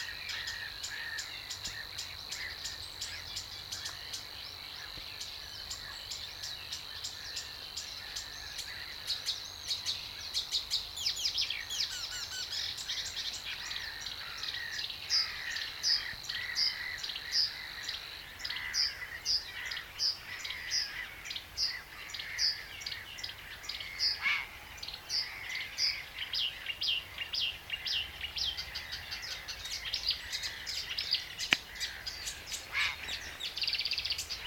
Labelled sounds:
Savi's Warbler (Locustella luscinioides)
- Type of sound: song